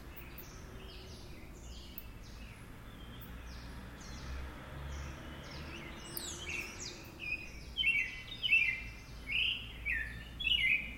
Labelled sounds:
Black-billed Thrush (Turdus ignobilis)
- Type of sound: dawn song